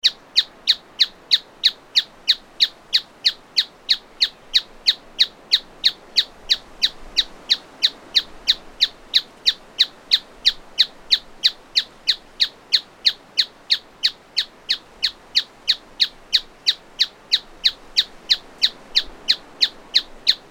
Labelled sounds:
Rock Tapaculo (Scytalopus petrophilus)
- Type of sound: song
- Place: Santana do Riacho, Minas Gerais, Brazil
- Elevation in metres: 1100
- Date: 2016-10-02 10:30